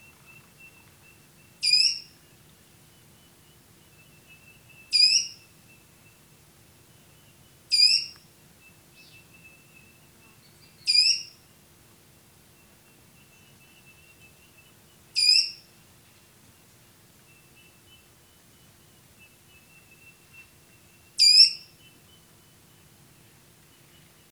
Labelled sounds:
Santa Marta Antpitta (Grallaria bangsi)
- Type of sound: call